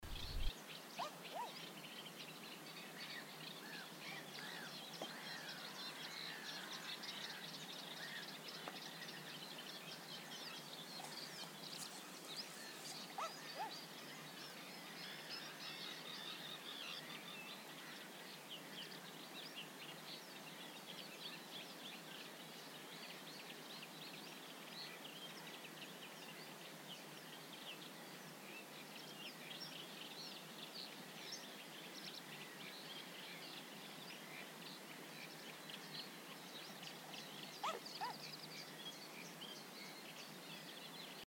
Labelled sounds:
Mute Swan (Cygnus olor)
- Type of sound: call
- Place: Ammersee-Ammer River mouth trails, Oberbayern, Bayern, Germany
- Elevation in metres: 550
- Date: 2017-05-23 12:00
- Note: Mute swan barking while swimming. Other mute swan not far in nest. See XC371770. Editing: High-pass filter, cutoff frequency 1kHz, some amplification. Equipment: Olympus WS-822 digital recorder with Audio-technica ATR 6550 shotgun